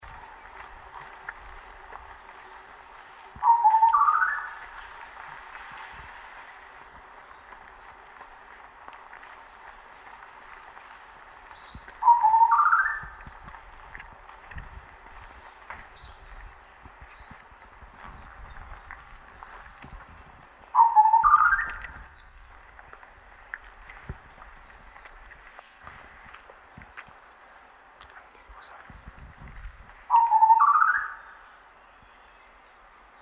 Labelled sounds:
Indian Scimitar Babbler (Pomatorhinus horsfieldii)
- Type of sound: song
- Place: Netravali Verli road south goa, India
- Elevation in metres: 200
- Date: 2017-01-15 09:30